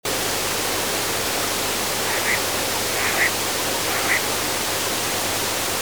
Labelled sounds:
Common Quail (Coturnix coturnix)
- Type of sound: call, flight call, nocturnal flight call
- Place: Sgeith Chùrr, Highland, Scotland, United Kingdom
- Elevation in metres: 220
- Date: 2020-06-02 01:51